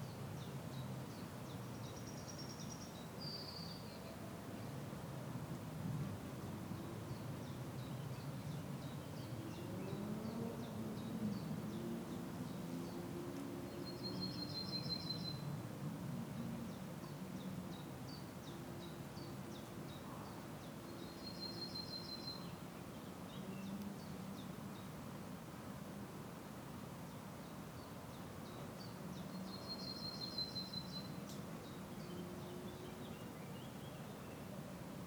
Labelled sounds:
Yellowhammer (Emberiza citrinella)